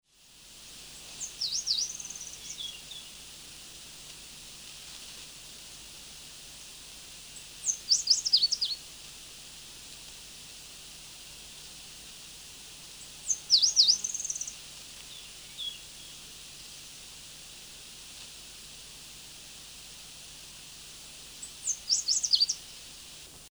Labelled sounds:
Bay-crowned Brushfinch (Atlapetes seebohmi)
- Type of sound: song
- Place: Utuana, Canton Calvas, Loja, Ecuador
- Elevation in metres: 2500
- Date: 1998-04-24